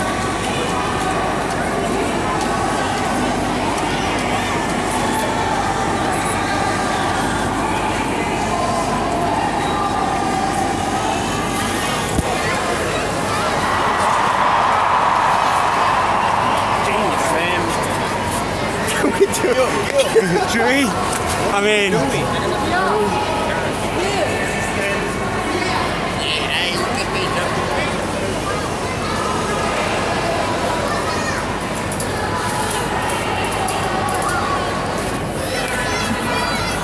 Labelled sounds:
Silver Gull (Chroicocephalus novaehollandiae)
- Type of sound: call